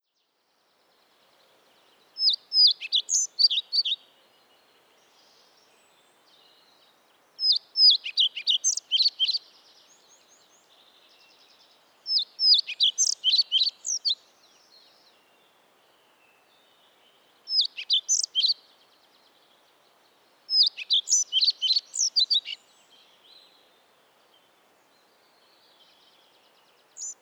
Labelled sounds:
European Pied Flycatcher (Ficedula hypoleuca)
- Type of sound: song
- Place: Vihtra, Põhja-Pärnumaa Rural Municipality, Pärnu County, Estonia
- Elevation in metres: 30
- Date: 2022-05-23 06:00
- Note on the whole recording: hpf lpf